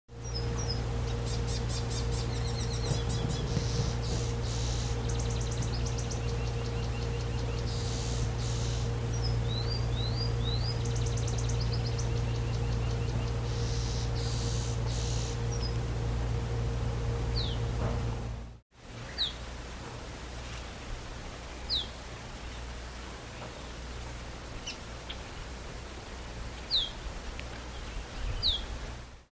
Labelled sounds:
Morelet's Seedeater (Sporophila morelleti)
- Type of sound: call, song
- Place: Lamanai Outpost Lodge, Belize
- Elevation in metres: 20
- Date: 2011-03-27
- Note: A/C noise in background of first cut